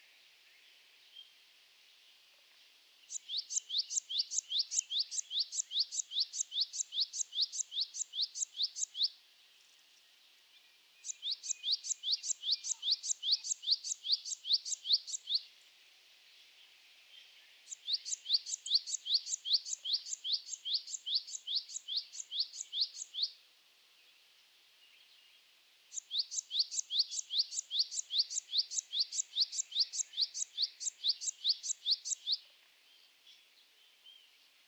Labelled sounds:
Great Tit (Parus major)
- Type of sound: song